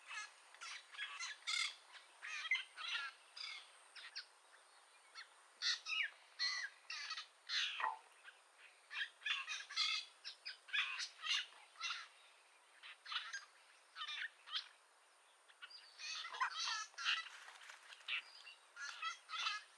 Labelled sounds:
Black Drongo (Dicrurus macrocercus)
- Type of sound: song
- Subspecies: cathoecus
- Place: Mai Po NR, New Territories, Hong Kong, China
- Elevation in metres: 10
- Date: 2020-03-26 12:00
- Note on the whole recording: Perched on trees in wetland reserve. 8dB NR, 24dB HP 800Hz. Longer pauses replaced by 2s silence